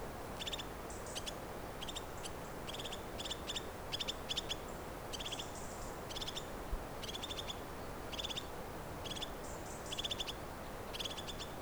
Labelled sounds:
European Crested Tit (Lophophanes cristatus)
- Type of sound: alarm call